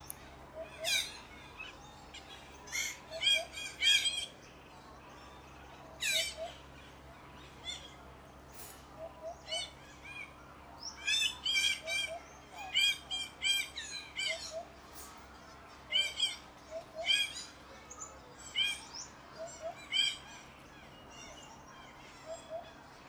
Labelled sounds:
Eurasian Hoopoe (Upupa epops)
- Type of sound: song
- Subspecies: longirostris
- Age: adult
- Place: Bang Si Mueang (near Tambon Bang Sri Muang), Amphoe Mueang Nonthaburi, Chang Wat Nonthaburi, Thailand
- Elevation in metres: 0
- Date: 2023-12-12 15:29
- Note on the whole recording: One pair observed foraging together and then lots of song/calling for the subsequent hour. Never nearby though and high in the trees